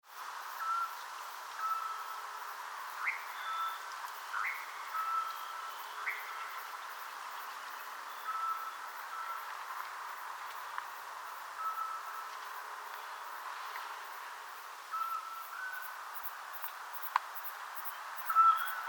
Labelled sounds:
Eurasian Scops Owl (Otus scops)
- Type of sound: song
- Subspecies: scops
- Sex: male
- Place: Otok Ciovo, Općina Trogir, Split-Dalmatia County, Croatia
- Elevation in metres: 200
- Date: 2022-08-22 22:00
- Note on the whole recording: Three - four males of Scops Owls